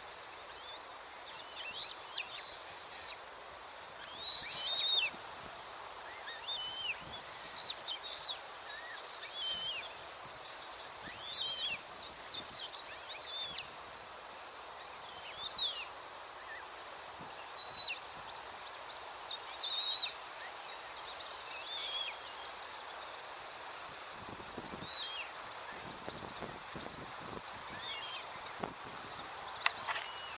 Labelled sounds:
Water Rail (Rallus aquaticus)
- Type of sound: call